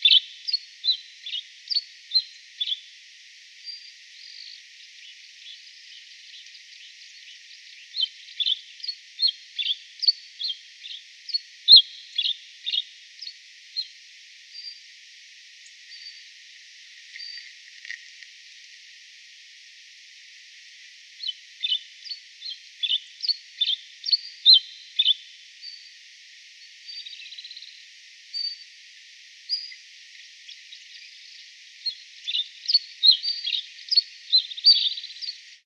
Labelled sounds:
Black-hooded Sierra Finch (Phrygilus atriceps)
- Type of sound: song